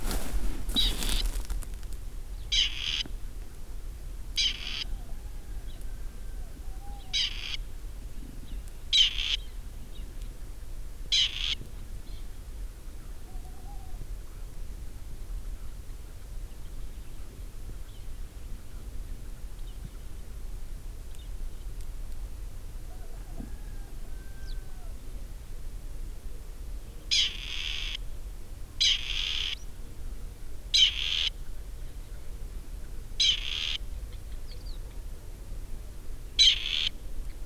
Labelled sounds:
Grey Partridge (Perdix perdix)
- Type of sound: call, flight call
- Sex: male
- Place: Ryedale District (near Helperthorpe), North Yorkshire, England, United Kingdom
- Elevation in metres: 80
- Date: 2012-01-29 07:04
- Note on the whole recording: Grey partridge calling ... not filtered ... parabolic reflector ... a number of parties in the area